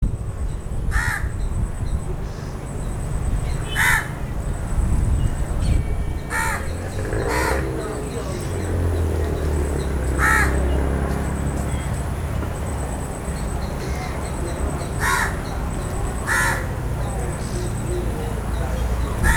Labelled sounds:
House Crow (Corvus splendens)
- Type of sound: call
- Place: Bardez (near Calangute), North Goa, Goa, India
- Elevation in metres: 10
- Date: 2014-11-10 16:30